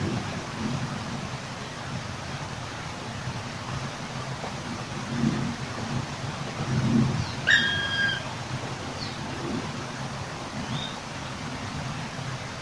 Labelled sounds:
Black Woodpecker (Dryocopus martius)